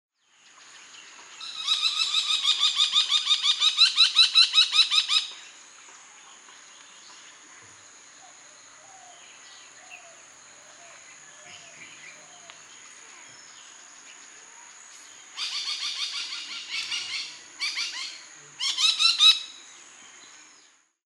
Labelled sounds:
Layard's Parakeet (Psittacula calthrapae)
- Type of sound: call
- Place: Kudawa area, Sri Lanka
- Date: 2016-03-31 16:00